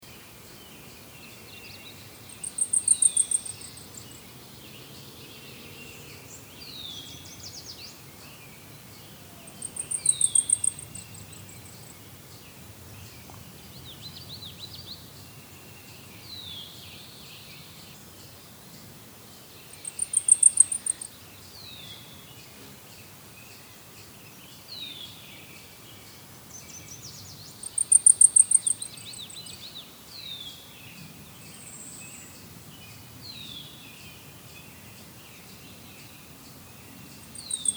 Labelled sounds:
Blackpoll Warbler (Setophaga striata)
- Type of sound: song
- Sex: male
- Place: Brookline, Hillsborough County, New Hampshire, United States
- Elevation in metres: 70
- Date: 2018-05-13 11:30